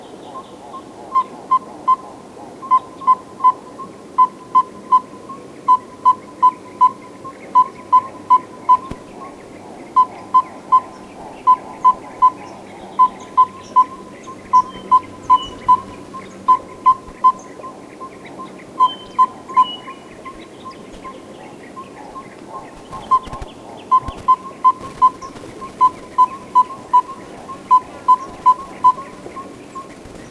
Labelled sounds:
Yellow-rumped Tinkerbird (Pogoniulus bilineatus)
- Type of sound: song
- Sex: female, male
- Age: adult
- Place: Highridge (near Nairobi), Westlands, Nairobi County, Kenya
- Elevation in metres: 1700
- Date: 2023-06-08 07:00